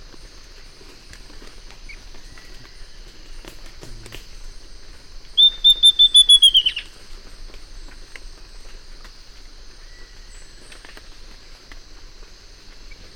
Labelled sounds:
Southern Chestnut-tailed Antbird (Sciaphylax hemimelaena)